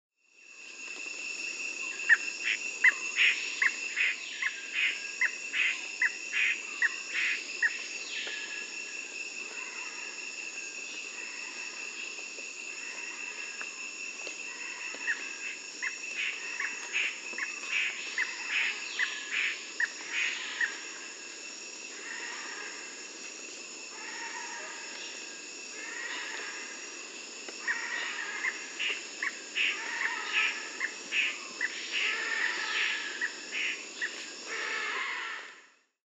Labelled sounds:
Grey Antbird (Cercomacra cinerascens)
- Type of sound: song
- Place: Mozeskreek area, W Suriname, Suriname
- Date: 2014-03-15 08:30